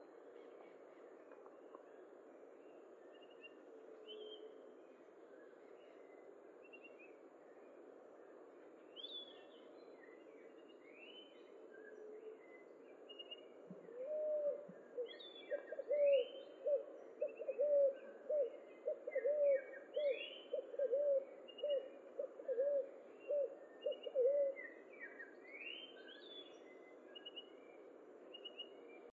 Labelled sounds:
Red-billed Pigeon (Patagioenas flavirostris)
- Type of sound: song